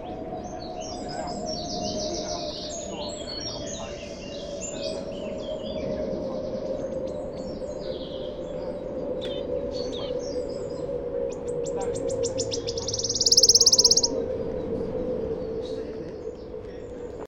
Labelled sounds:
Wood Warbler (Phylloscopus sibilatrix)
- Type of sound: song